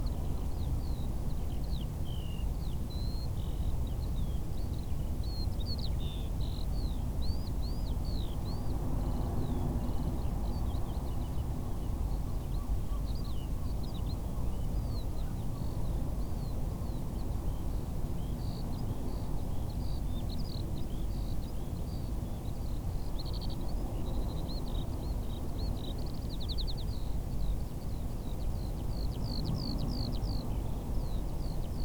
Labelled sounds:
Eurasian Skylark (Alauda arvensis)
- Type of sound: dawn song
- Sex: male
- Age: adult
- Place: Great Britain (near Rosemarkie), Highland Council, Scotland, United Kingdom
- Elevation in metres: 180
- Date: 2021-05-11 03:31